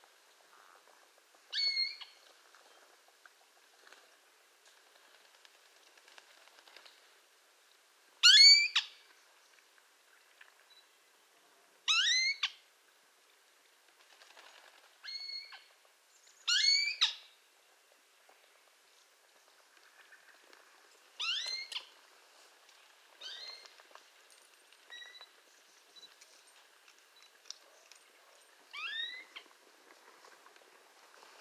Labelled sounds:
Eared Quetzal (Euptilotis neoxenus)
- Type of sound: call